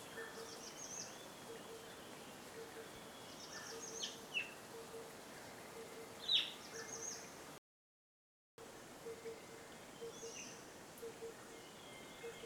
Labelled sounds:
Grey-chinned Minivet (Pericrocotus solaris)
- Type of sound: call